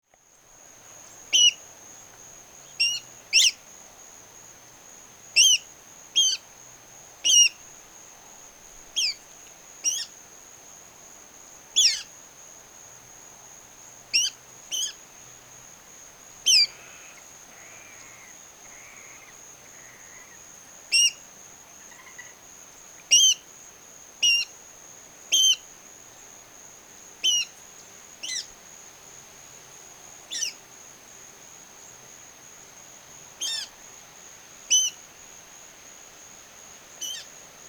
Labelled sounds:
Water Rail (Rallus aquaticus)
- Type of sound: call, two birds interacting
- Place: Marjal dels Moros (Sagunt), Valencia, Comunidad Valenciana, Spain
- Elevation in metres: 0
- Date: 2020-07-12 10:23